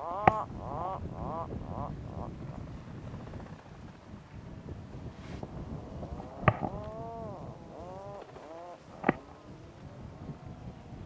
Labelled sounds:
Atlantic Puffin (Fratercula arctica)